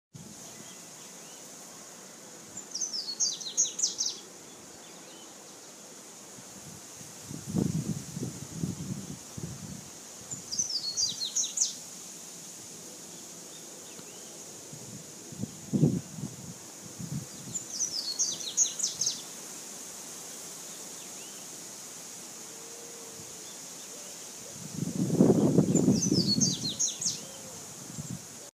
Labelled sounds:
Double-collared Seedeater (Sporophila caerulescens)
- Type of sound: song
- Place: Reserva Ecológica Costanera Sur, Buenos Aires, Argentina
- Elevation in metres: 0
- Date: 2015-01-15 14:30